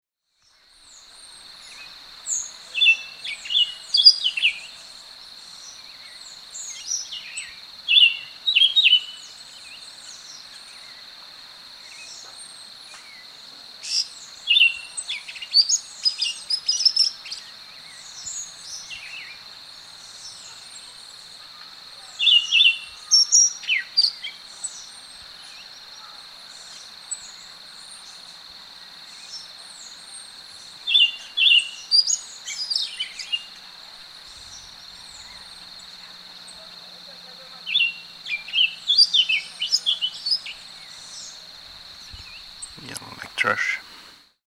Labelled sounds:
Yellow-legged Thrush (Turdus flavipes)
- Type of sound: song
- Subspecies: venezuelensis
- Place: RNA Reinita Cielo Azul, San Vicente de Chucurí, Santander, Colombia, 1800m, N
- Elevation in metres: 1800
- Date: 2011-02-01 09:00